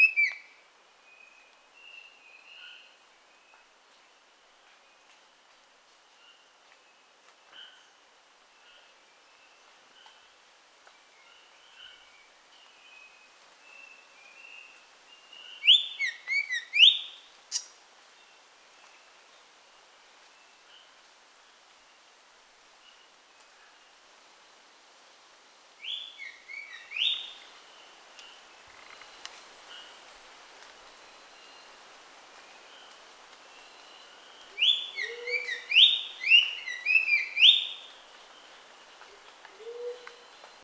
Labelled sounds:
Brown Fantail (Rhipidura drownei)
- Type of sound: song